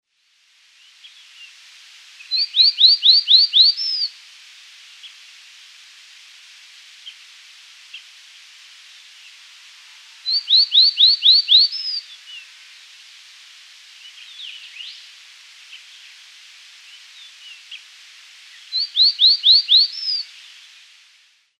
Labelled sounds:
Rufous-collared Sparrow (Zonotrichia capensis)
- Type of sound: song
- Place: Villa General Belgrano, Cordoba, Argentina
- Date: 2001-10-29